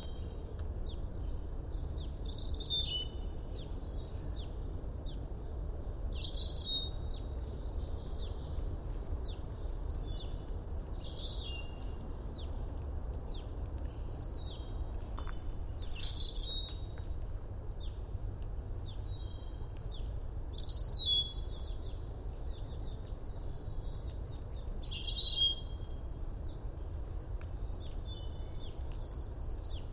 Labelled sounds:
Russet Nightingale-Thrush (Catharus occidentalis)
- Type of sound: song